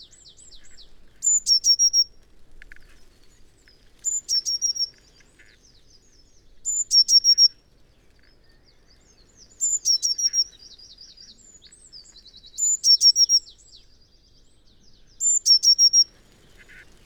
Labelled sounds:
Eurasian Blue Tit (Cyanistes caeruleus)
- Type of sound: call